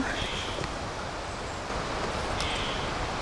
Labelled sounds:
Javan Woodcock (Scolopax saturata)
- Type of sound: call
- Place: Gunung Gede National Park, Java, Indonesia
- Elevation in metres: 2200
- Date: 2017-08-22 17:59
- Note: The woodcock was displaying (drumming) on a branch high up in the trees just after dawn (unfortunately not on the record). We could see the bird against the fading light. The bird called about 5 times like the calls on my record. We also flushed another bird a few minutes later